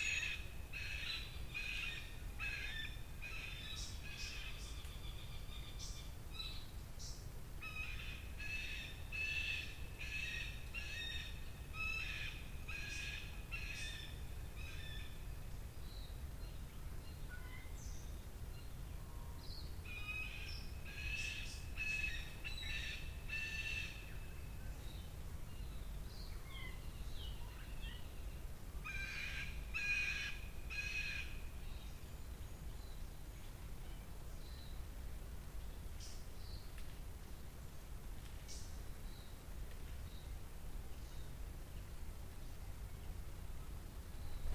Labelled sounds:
Stitchbird (Notiomystis cincta)
- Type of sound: call